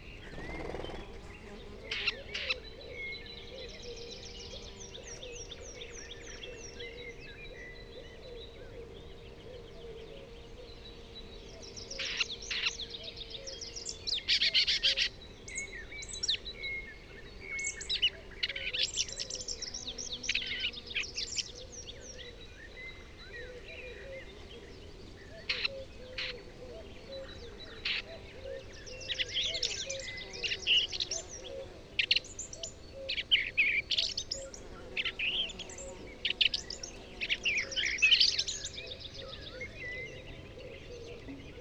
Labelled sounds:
Red-backed Shrike (Lanius collurio)
- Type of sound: song